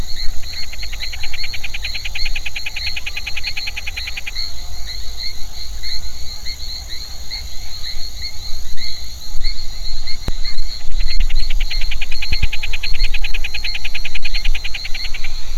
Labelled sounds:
South American Snipe (Gallinago paraguaiae)
- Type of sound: alarm call
- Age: adult
- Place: Pisicultura - Goiânia, Goiânia, Goiás, Brazil
- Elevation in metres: 700
- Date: 2021-11-28 07:00
- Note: Área de pastagem alagavel - Próximo ao Rio Meia Ponte - Estava usando o playback para o Narcejão Gallinago gallinago